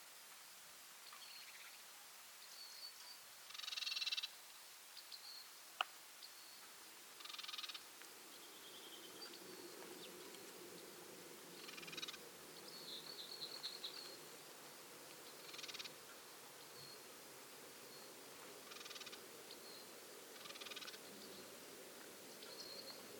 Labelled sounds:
Rock Wren (Salpinctes obsoletus)
- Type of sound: call